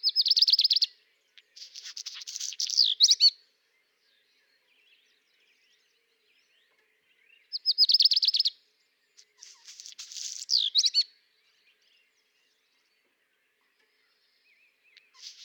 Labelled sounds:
Black Redstart (Phoenicurus ochruros)
- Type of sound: song